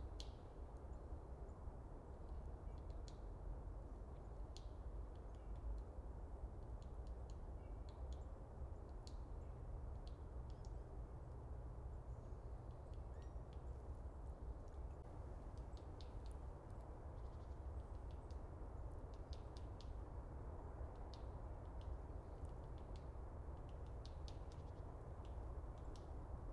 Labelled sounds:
Eurasian Nuthatch (Sitta europaea)
- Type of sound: hews hazelnut